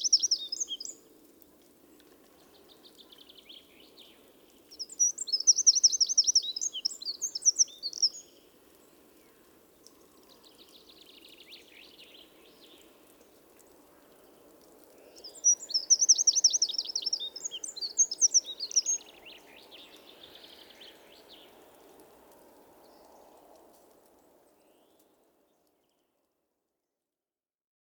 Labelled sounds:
Dunnock (Prunella modularis)
- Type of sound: song